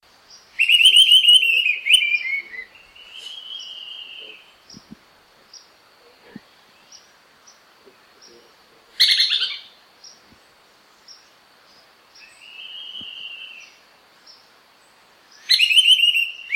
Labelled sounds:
Bright-rumped Attila (Attila spadiceus)
- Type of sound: call, song
- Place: Panacam Lodge, Parque Nacional Cerro Azul Meambar, Cortés, Honduras
- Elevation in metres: 750
- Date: 2014-11-08 06:30